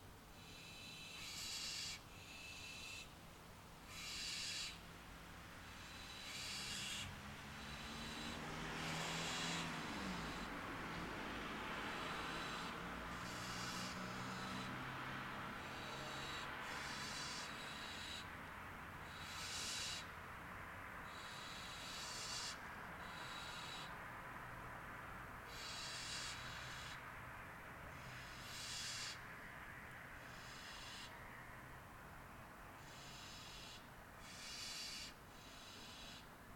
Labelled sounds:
Western Barn Owl (Tyto alba)
- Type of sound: begging call